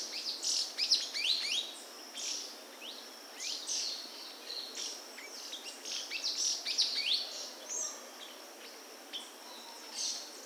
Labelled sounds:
Yellow-green Grosbeak (Caryothraustes canadensis)